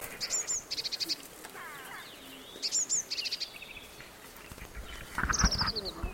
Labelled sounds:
Azure Tit (Cyanistes cyanus)
- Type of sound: call
- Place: Erdene, Töv, Mongolia
- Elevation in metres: 1600
- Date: 2017-06-01 08:00